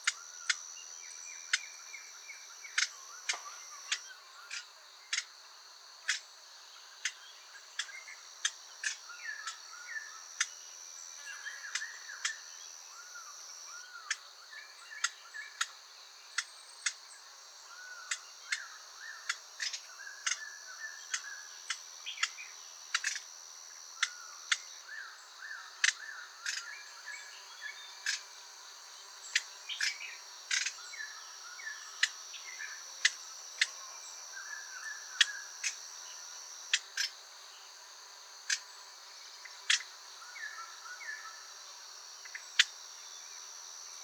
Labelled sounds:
Manchurian Bush Warbler (Horornis canturians)
- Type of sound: call
- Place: Pak Sha O, Sai Kung District, New Territories, Hong Kong, China
- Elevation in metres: 70
- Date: 2020-11-14 07:00